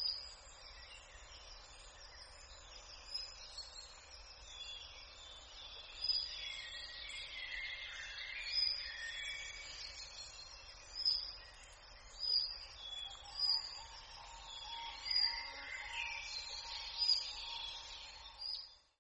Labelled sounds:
Collared Flycatcher (Ficedula albicollis)
- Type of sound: song